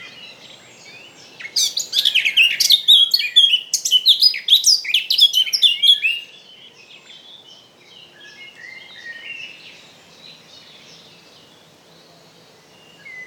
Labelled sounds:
Eurasian Blackcap (Sylvia atricapilla)
- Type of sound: song
- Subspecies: atricapilla
- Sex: male
- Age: adult
- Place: Carsington Water, Derbyshire, England, United Kingdom
- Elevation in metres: 220
- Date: 2021-06-01 07:30
- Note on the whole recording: Unmodified recording. Male singing in low canopy